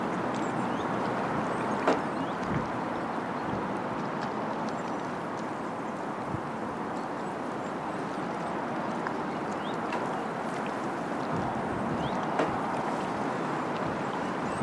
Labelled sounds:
Common Chiffchaff (Phylloscopus collybita)
- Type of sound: call
- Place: Bradford District (near Riddlesden), West Yorkshire, England, United Kingdom
- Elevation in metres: 90
- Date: 2015-03-01 09:30
- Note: Recording has been adjusted with Audacity software to remove some noise. It is admittedly a poor quality recording but taken as a "record" of the species given the early date (or late if considered a winter visiting bird). Unfortunately it had moved away from the hide I was sat in by the time I started recording. Heard only, in a bramble and willow patch on the edge of a small lake. Weather was scattered showers with hail and then sunny spells